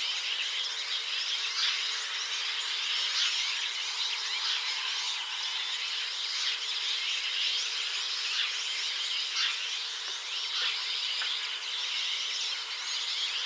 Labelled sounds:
Twite (Linaria flavirostris)